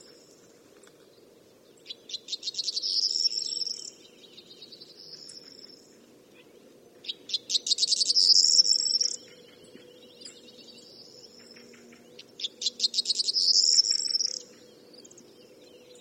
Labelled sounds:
Corn Bunting (Emberiza calandra)
- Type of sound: song